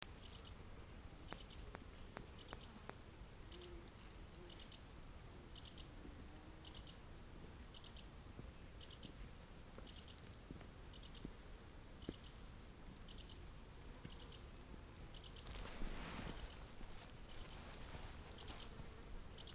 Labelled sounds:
Lesser Violetear (Colibri cyanotus)
- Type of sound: call
- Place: RNA El Dorado, Sierra de Santa Marta, Magdalena, Colombia
- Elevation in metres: 1800